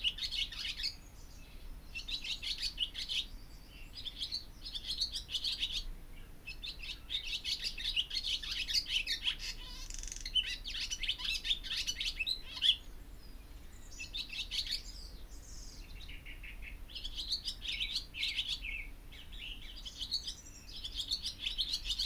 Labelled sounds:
Barn Swallow (Hirundo rustica)
- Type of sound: song